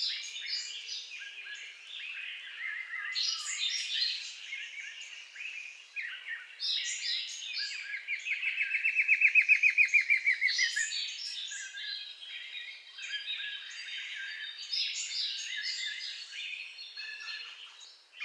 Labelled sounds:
Ivory-billed Woodcreeper (Xiphorhynchus flavigaster)
- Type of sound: song